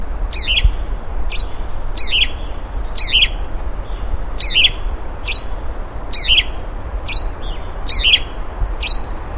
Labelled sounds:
Hutton's Vireo (Vireo huttoni)
- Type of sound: call
- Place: Close to Volcano de Toluca, EDOMEX, Mexico
- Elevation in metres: 2600
- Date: 2009-07-13